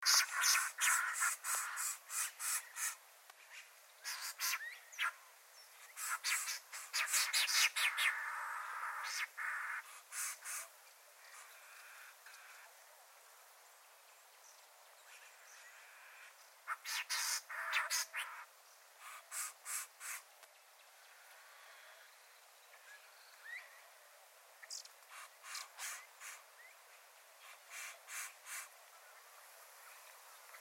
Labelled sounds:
Yucatan Wren (Campylorhynchus yucatanicus)
- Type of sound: call
- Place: Celestun, Yucatan, Mexico
- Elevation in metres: 7
- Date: 2010-07-28